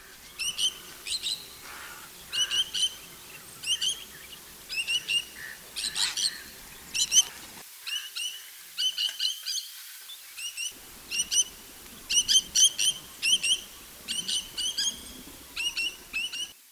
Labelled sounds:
Sandwich Tern (Thalasseus sandvicensis)
- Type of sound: call
- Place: Elmina, Komenda, Central, Ghana
- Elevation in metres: 0
- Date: 2001-01-14 08:30
- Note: Probably filtered for noise. No exact coordinates (in Elmina, near the salt lakes)